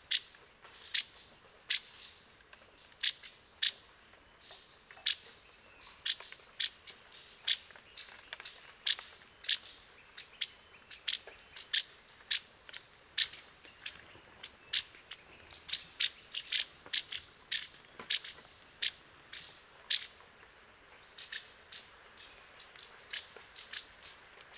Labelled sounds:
Dusky-faced Tanager (Mitrospingus cassinii)
- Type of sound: call